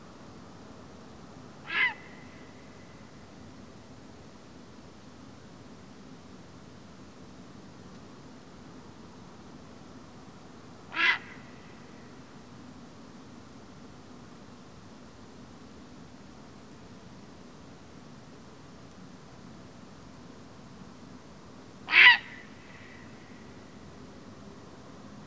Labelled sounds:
Grey Heron (Ardea cinerea)
- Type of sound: nocturnal flight call
- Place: Hachmühlen, Niedersachsen, Germany
- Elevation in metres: 110
- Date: 2021-03-07 22:32